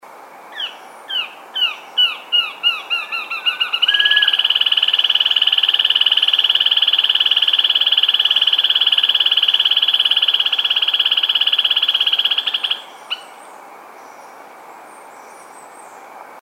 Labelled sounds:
Merida Tapaculo (Scytalopus meridanus)
- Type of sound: song
- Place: Pico Humboldt Trail, Parque Nacional Sierra Nevada, Mérida, Venezuela
- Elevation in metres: 2500
- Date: 2006-08-01 09:00